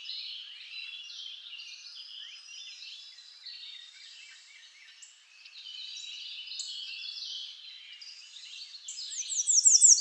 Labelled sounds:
American Redstart (Setophaga ruticilla)
- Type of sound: subsong